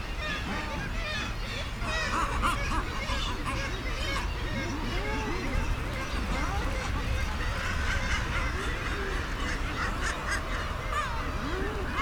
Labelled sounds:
Common Murre (Uria aalge)
- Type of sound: call